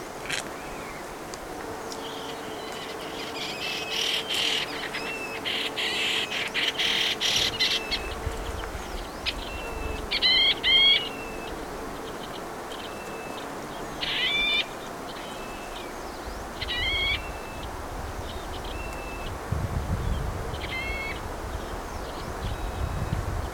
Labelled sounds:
Siberian Nuthatch (Sitta arctica)